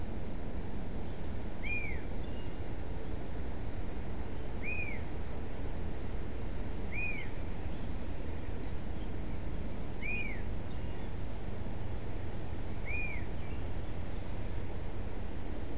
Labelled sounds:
Chilean Elaenia (Elaenia chilensis)
- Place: Estancilla, Valdivia, Chile
- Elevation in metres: 10
- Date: 2024-01-22 10:00